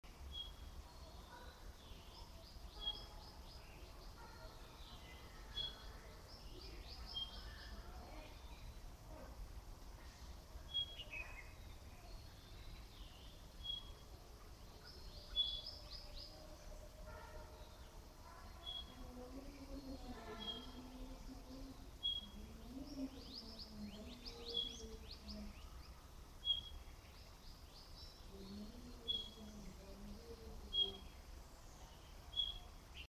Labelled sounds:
Black-backed Forktail (Enicurus immaculatus)
- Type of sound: call
- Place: Daunne, Nawalparasi, Nepal
- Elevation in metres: 650
- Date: 2017-03-17 08:04